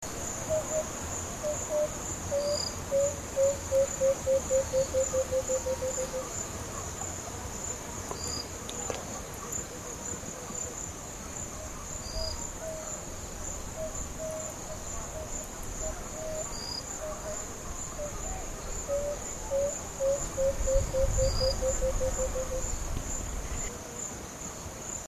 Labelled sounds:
Emerald-spotted Wood Dove (Turtur chalcospilos)
- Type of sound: Song
- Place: Xanadu Farm, Lusaka, Zambia
- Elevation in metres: 1400
- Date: 2010-01-03